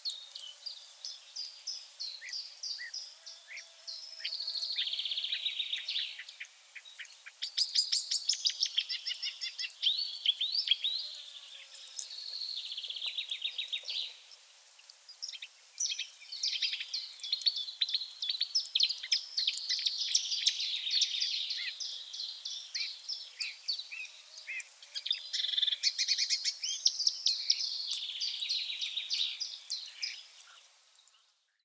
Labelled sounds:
Marsh Warbler (Acrocephalus palustris)